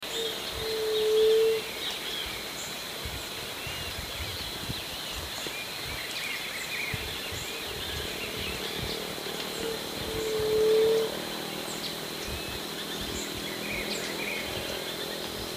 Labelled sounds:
White-tipped Dove (Leptotila verreauxi)
- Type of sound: song
- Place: Viçosa, Minas Gerais, Brazil
- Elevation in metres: 800
- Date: 2012-08-26 09:00